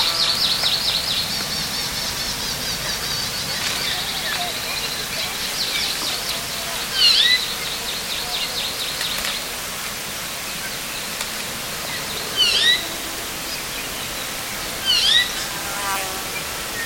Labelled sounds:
Hawaii Amakihi (Chlorodrepanis virens)
- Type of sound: song
- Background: Iiwi (Drepanis coccinea)
- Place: Waipoli rd, paved section, Maui, Hawaii, United States
- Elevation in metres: 1600
- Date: 2017-08-23 15:04
- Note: The song at the beginning of the recording starts out very much like the regular song of Hawaii amakihi (Chlorodrepanis virens), but then seemingly continues with a sequence of trills with falling pitchs, somewhat akin to Tree pipit (Anthus trivialis). None of the recordings of Hawaii amakihi at Xeno Canto or Macaulay demonstrates anything similar and none of the booklet sized bird guides I have mentions anything other than a (presumed single) trill. Is the first trill that of the Amakihi, while the other trills comes from some other bird that just accidentally seems to synchronize with the Amakihi? Is the whole sequence an altogether different bird? Or is it an uncommon extended song version of the Amakihi? Sony PCM-M10 internal microphones with Reinhardt windscreen The recording was made as I was watching Apapanes boring though the sides of large, pink, hanging flowers, bypassing the stamina. Quite interesting that this cheat was applied to what I presume is introduced plants, while I never saw the same behaviour at native plants